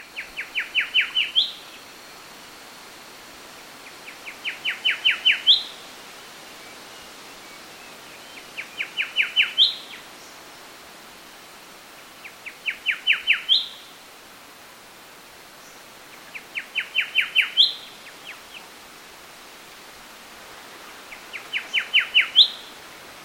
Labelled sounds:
Sulphur-vented Whistler (Pachycephala sulfuriventer)
- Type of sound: song
- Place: Lore Lindu National Park, Sulawesi, Indonesia
- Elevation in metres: 1900
- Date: 2013-09-28 15:30